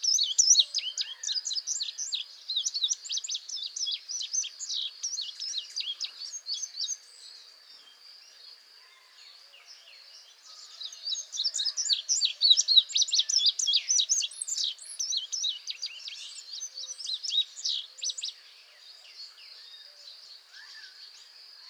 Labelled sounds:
Varied Bunting (Passerina versicolor)